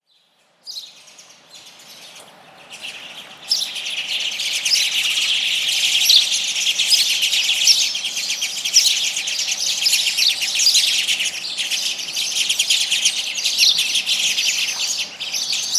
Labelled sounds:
Spanish Sparrow (Passer hispaniolensis)
- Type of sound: call
- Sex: female, male
- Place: Tunis, El Khadra, Gouvernorat de Tunis, Tunisia
- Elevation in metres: 10
- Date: 2017-01-19 17:30
- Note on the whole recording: Very Loud and Clear. Large roost in palmtree just before sleeping there. About 30 birds